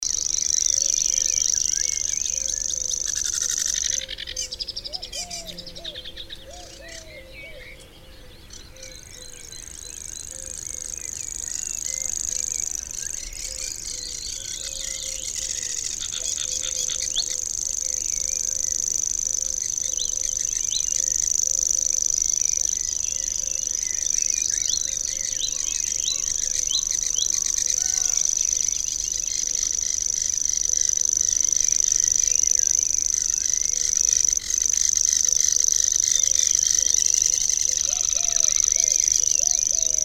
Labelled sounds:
Common Grasshopper Warbler (Locustella naevia)
- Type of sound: song
- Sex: male
- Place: Dervaig, Argyll and Bute, Scotland, United Kingdom
- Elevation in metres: 0
- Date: 2011-05-01 06:48
- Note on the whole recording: Grasshopper warbler and sedge warbler soundscape ... not filtered ... parabolic